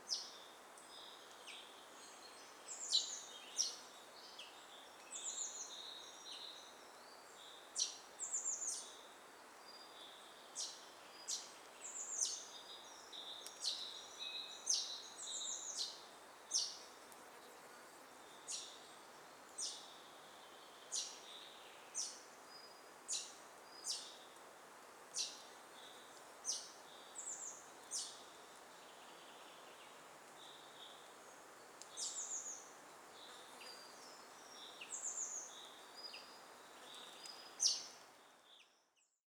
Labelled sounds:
Common Chaffinch (Fringilla coelebs)
- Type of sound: call